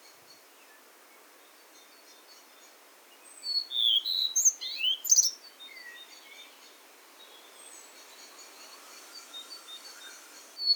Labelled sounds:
Common Redstart (Phoenicurus phoenicurus)
- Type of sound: song